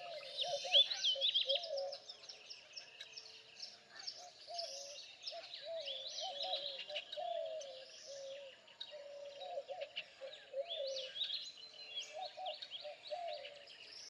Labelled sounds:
Happy Wren (Pheugopedius felix)
- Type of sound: song